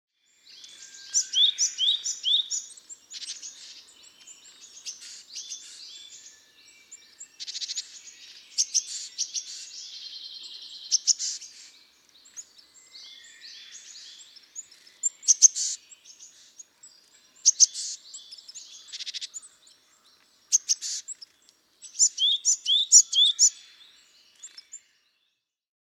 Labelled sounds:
Japanese Tit (Parus minor)
- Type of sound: call, song
- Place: Karuizawa forest, Nagano Prefecture, Japan
- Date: 2015-05-18 7:00